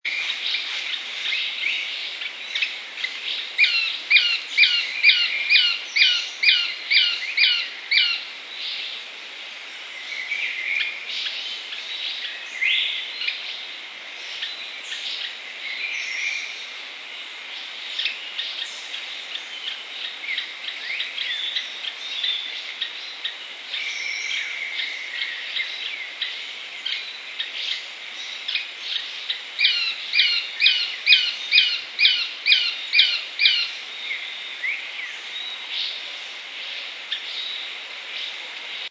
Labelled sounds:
Ochre-bellied Flycatcher (Mionectes oleagineus)
- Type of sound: song
- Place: Engenho Cachoeira Linda, Barreiros, Pernambuco, Brazil
- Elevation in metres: 82
- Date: 2006-03-12 12:00